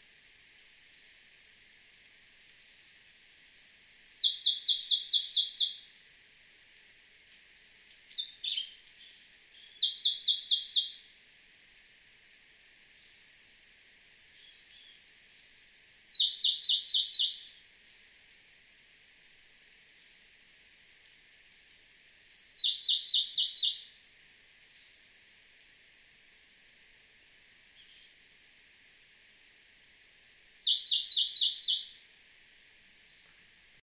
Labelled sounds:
Claudia's Leaf Warbler (Phylloscopus claudiae)
- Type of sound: song